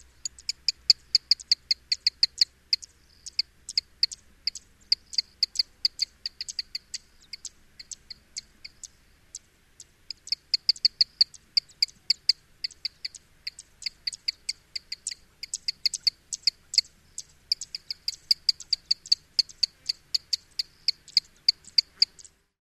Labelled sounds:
Subdesert Brush Warbler (Nesillas lantzii)
- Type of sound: call